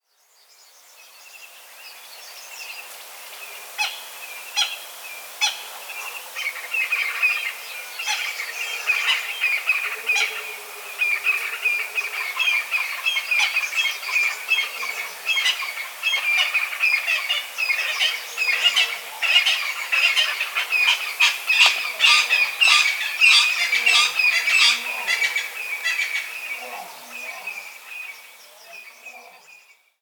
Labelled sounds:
Natal Spurfowl (Pternistis natalensis)
- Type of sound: call
- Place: Kruger National Park, Ehlanzeni, Mpumalanga, South Africa
- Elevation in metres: 300
- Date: 2012-09-19 05:30